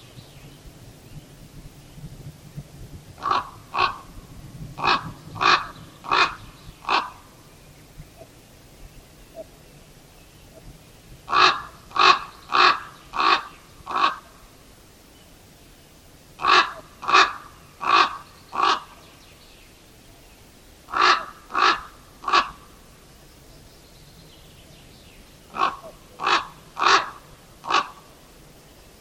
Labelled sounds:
Northern Raven (Corvus corax)
- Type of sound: call